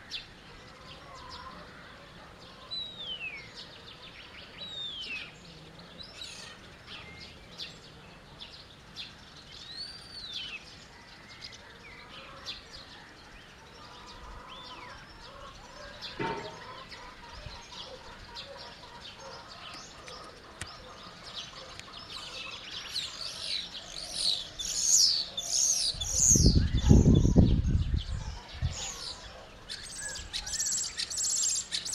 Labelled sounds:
Common Starling (Sturnus vulgaris)
- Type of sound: song